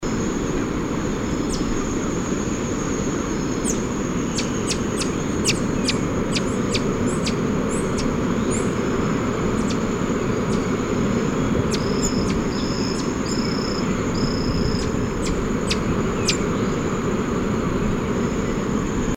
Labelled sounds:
Scarlet-and-white Tanager (Chrysothlypis salmoni)
- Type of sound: flight call
- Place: Esmeraldas: 18.5 road km NNW Alto Tambo, Ecuador
- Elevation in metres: 650
- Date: 1991-11-24 07:00